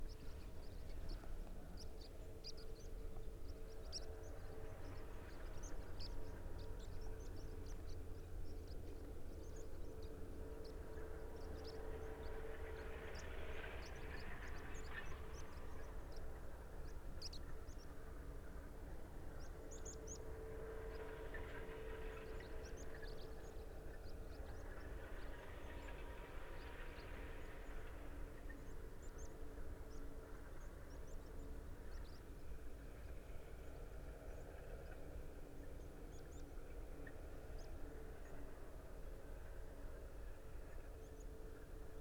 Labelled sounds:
Meadow Pipit (Anthus pratensis)
- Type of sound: call
- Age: adult
- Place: Ryedale District, (near West Lutton), North Yorkshire, England, United Kingdom
- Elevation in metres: 90
- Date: 2020-09-20 07:14
- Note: Mipit call ... dpa 4060s in parabolic to MixPre3 ... not edited ... background noise ... rain on parabholic